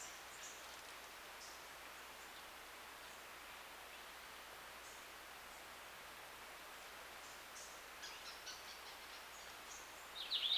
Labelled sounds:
Rufous-naped Greenlet (Pachysylvia semibrunnea)
- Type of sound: song